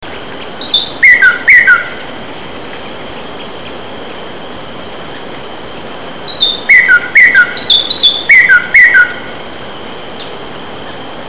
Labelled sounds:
Long-billed Wren (Cantorchilus longirostris)
- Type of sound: call, song
- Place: Reserva Ecológica de Guapiaçu, RJ, Brazil
- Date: 2007-08-01 12:30